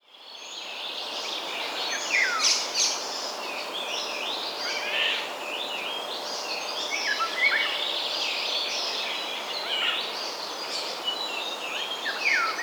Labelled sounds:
Eurasian Golden Oriole (Oriolus oriolus)
- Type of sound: call, song
- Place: Vanhankaupunginlahti, Helsinki, Uusimaa, Finland
- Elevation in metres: 0
- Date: 2021-06-21 08:30